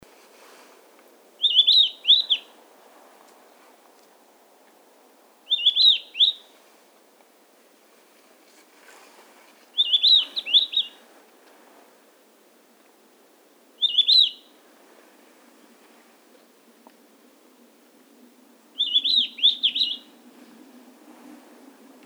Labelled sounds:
White-browed Bush Robin (Tarsiger indicus)
- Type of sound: song
- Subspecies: formosanus
- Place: Dasyeushan Forest Reserve (upper section), Taiwan
- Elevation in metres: 2800
- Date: 2014-05-29 14:58
- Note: Sometimes split as Taiwan Bush Robin. Sound ID kindly confirmed by Ko Jerome. Singing from dense bamboo, probably a male. Same individual as XC189047